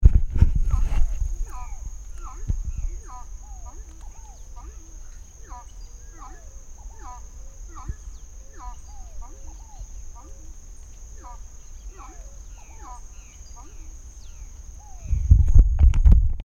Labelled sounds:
Horned Screamer (Anhima cornuta)
- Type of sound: call
- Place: Iporá, State of Goiás, Brazil
- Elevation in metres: 600
- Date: 2015-03-03 08:15
- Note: Recorded in the border of dry forest at IF school farm, in the company of Ruan Henrique Silveira Martins and Iago Bueno Magalhães